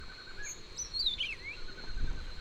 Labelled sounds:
Buff-throated Saltator (Saltator maximus)
- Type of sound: song
- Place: Falán, Tolima, Colombia
- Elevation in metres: 476
- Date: 2018-08-07 07:36